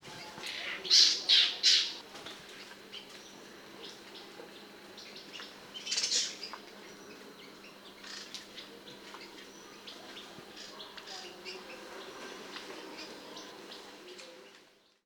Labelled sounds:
Sooty Babbler (Stachyris herberti)
- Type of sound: call
- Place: Phong Nha-Ke Bang National Park, Bo Trach District, Quang Binh province, Vietnam
- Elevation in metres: 260
- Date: 2013-01-13 10:41